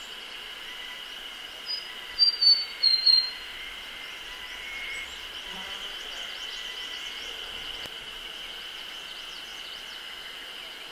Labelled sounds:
Large-billed Leaf Warbler (Phylloscopus magnirostris)
- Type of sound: song
- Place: Foping Nature Reserve, Qinling Mountains, Shaanxi, China
- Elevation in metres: 1600
- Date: 2015-05-26 09:30